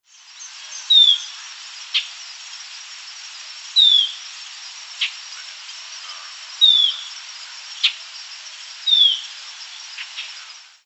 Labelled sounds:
Greyish Baywing (Agelaioides badius)
- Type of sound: call
- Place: Lobos, Buenos Aires, Argentina
- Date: 1979-03-11